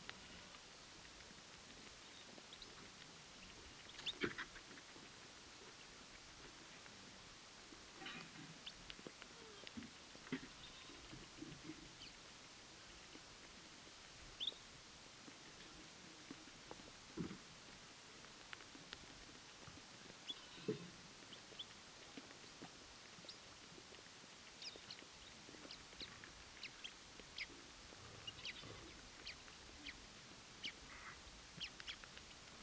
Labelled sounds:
Blyth's Pipit (Anthus godlewskii)